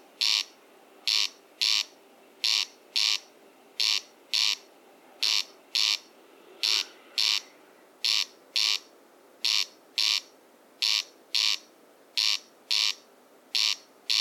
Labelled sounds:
Corn Crake (Crex crex)
- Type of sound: song